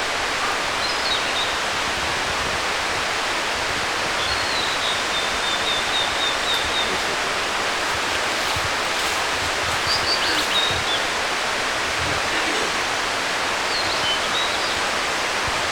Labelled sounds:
Blue-and-white Flycatcher (Cyanoptila cyanomelana)
- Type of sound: song
- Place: Forest Road South of Akanko, Hokkaido, Japan
- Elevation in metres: 600
- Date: 2012-05-24
- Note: Originally labelled as a narcissus flycatcher. Changed to blue and white flycatcher on 2019 Sep. 10. Equipment: Olympus LS-10 and a Sennheiser MKE-400